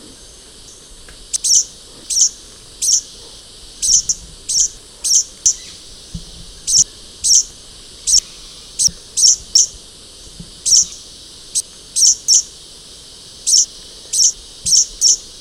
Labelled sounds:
Long-billed Hermit (Phaethornis longirostris)
- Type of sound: song